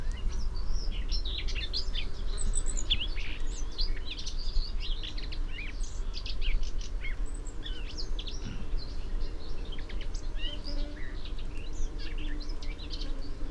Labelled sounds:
Common Whitethroat (Curruca communis)
- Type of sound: imitation, song, subsong
- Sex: male
- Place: Väversunda, Vadstena Municipality, Östergötlands län, Sweden
- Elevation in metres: 100
- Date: 2021-05-21 12:00
- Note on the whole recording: 23 different species mimicked in 1m 40 s song: Common Starling, Marsh harrier, European nuthatch, Fieldfare, Common Gull, white wagtail, Passer sp, Yellowhammer, Barn swallow, Magpie, Jackdaw, Green sandpiper, European Robin, Crossbill sp, Yellow wagtail, Great spotted woodpecker, Whinchat, Wood sandpiper, Chaffinch, Great tit, Common swift, Black-headed Gull